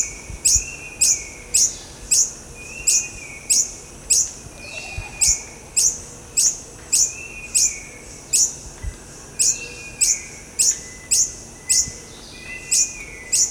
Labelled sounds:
Long-billed Hermit (Phaethornis longirostris)
- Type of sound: song